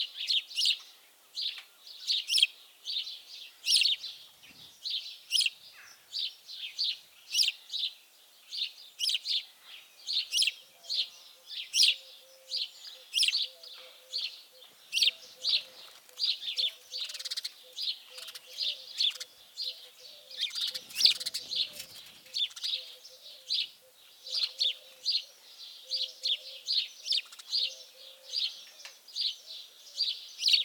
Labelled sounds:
House Sparrow (Passer domesticus)
- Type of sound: call
- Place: Écretteville-lès-Baons, Seine-Maritime, Normandie, France
- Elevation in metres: 130
- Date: 2020-03-24 12:00